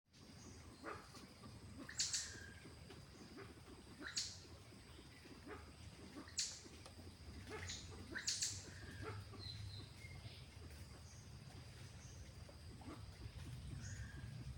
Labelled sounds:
Kalij Pheasant (Lophura leucomelanos)
- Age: adult
- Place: Hatimara, Behali reserved forest, Assam, India
- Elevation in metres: 120
- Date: 2020-09-26 12:57